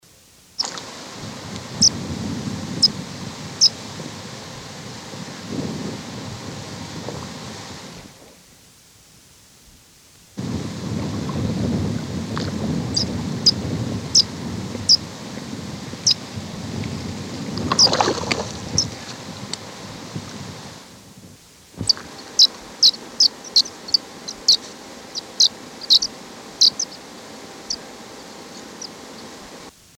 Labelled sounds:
White-rumped Sandpiper (Calidris fuscicollis)
- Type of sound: flight call
- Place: Cotopaxi: Laguna de Limpiopungo, Ecuador
- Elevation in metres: 3850
- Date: 1983-10-10